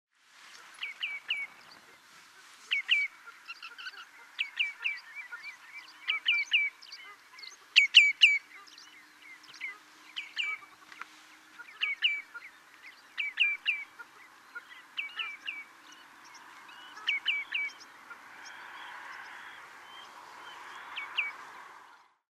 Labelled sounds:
Common Redshank (Tringa totanus)